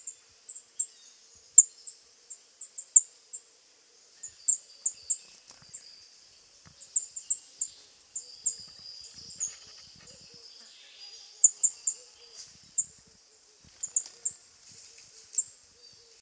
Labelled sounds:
Green Twinspot (Mandingoa nitidula)
- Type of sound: call